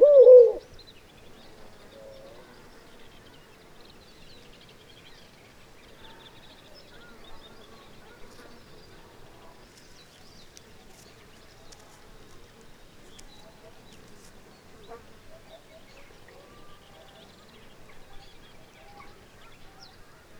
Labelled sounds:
Yellow-eyed Pigeon (Columba eversmanni)